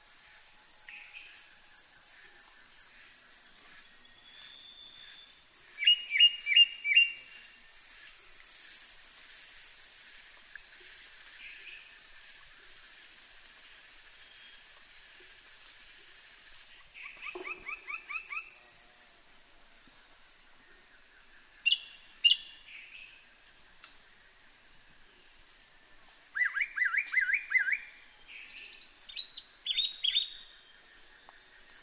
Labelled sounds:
Lawrence's Thrush (Turdus lawrencii)
- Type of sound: song